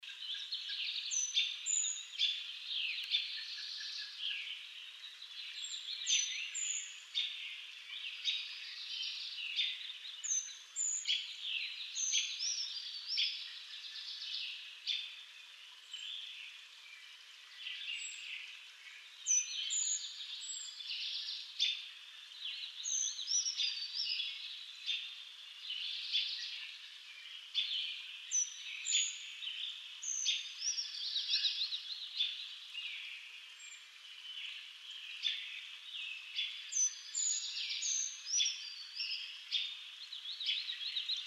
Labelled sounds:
Brown Creeper (Certhia americana)
- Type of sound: song
- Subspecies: albescens
- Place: Rucker Canyon, Chiricahua Mountains, United States
- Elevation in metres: 1800
- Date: 2015-05-31 05:14
- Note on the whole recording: Individual No 1, 2nd recording of it; interval altered at 1:57